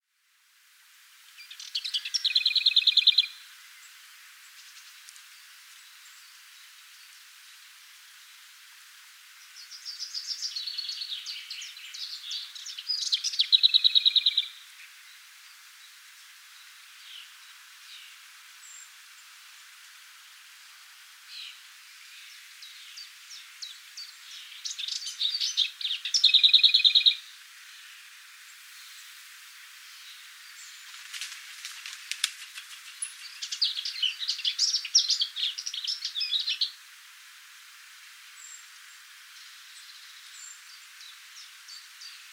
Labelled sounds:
Lesser Whitethroat (Curruca curruca)
- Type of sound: song
- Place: Uden, Uden, North Brabant, Netherlands
- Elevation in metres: 10
- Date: 2014-07-02 12:37